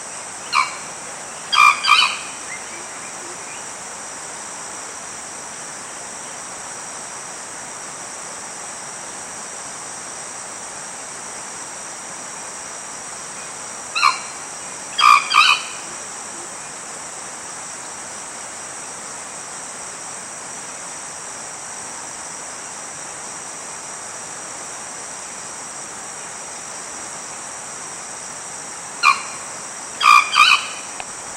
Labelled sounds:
Sri Lanka Junglefowl (Gallus lafayettii)
- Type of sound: song
- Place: Kitulgala, Sri Lanka
- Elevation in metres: 80
- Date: 2014-12-18 07:30